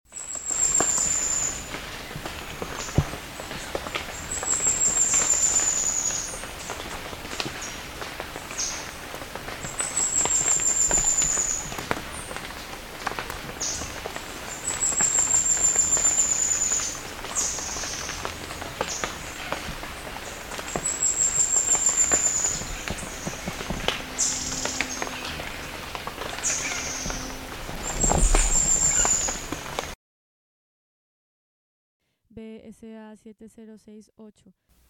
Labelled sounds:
Green-and-black Fruiteater (Pipreola riefferii)